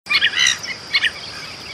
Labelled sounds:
Swainson's Flycatcher (Myiarchus swainsoni)
- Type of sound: song
- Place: Piscicultura - Goiânia, Goiânia, Goiás, Brazil
- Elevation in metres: 700
- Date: 2017-11-30 08:58